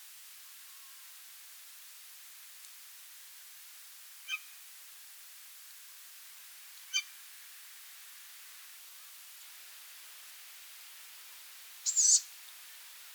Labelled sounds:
Tawny Owl (Strix aluco)